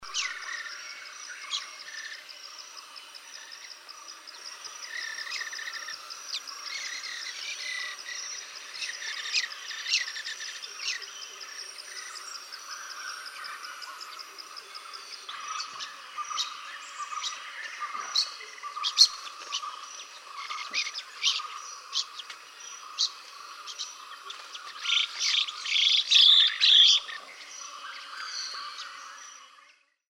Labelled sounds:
Rufous Babbler (Argya subrufa)
- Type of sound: call
- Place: Idamalayer Dam Road, Idukki County, Kerala, India
- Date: 2017-04-10 7:30